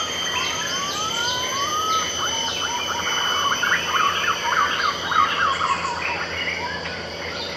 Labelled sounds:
Pink-necked Green Pigeon (Treron vernans)
- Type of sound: song
- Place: Pulau Ubin, Singapore
- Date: 2019-05-12 09:03